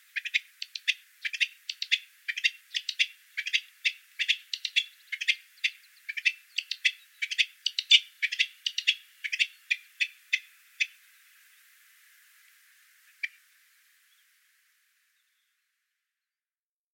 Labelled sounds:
Rock Partridge (Alectoris graeca)
- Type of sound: song